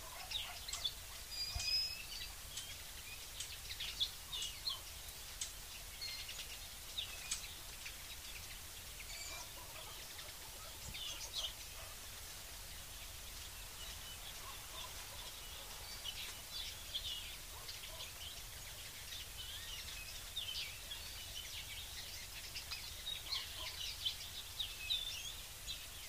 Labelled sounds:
Common Linnet (Linaria cannabina)